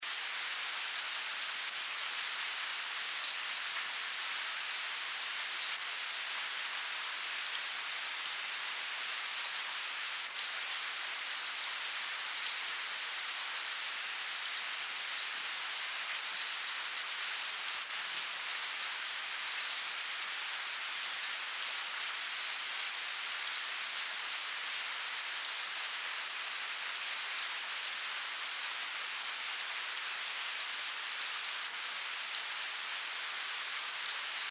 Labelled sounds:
Lacrimose Mountain Tanager (Anisognathus lacrymosus)
- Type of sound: call
- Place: Finca La Carbonera (canon del rio Toche), Tolima, Colombia
- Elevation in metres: 2800
- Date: 1998-06-09 12:52